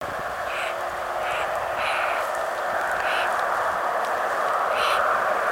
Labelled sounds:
Eurasian Hoopoe (Upupa epops)
- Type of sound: call
- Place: Yotvata, Israel
- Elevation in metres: 70
- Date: 2017-02-22 12:00